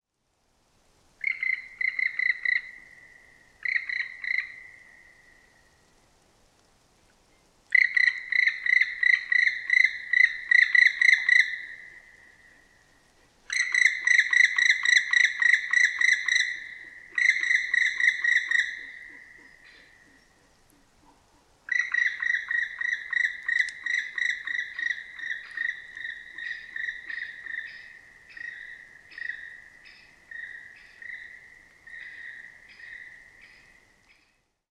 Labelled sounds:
Black Woodpecker (Dryocopus martius)
- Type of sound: call, flight call
- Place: Sönnerstgrundet, Umeå, Västerbottens län, Sweden
- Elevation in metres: 0
- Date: 2023-10-26 15:00